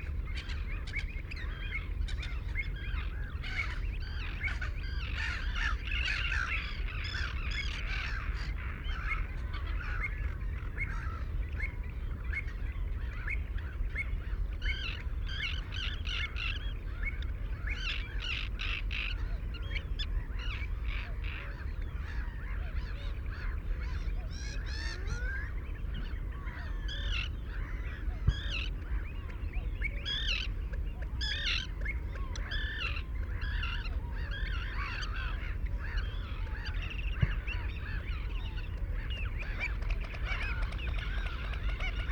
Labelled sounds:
Pied Avocet (Recurvirostra avosetta)